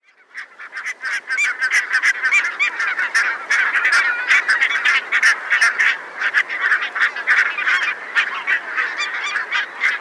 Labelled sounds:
Barnacle Goose (Branta leucopsis)
- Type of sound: call, flight call
- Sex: female, male
- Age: adult
- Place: Hjälstaviken, Sweden
- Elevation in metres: 0
- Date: 2021-03-27 13:00
- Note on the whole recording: Flock of 300 Barrnacle feeding in stubble field with Common Crane calling in background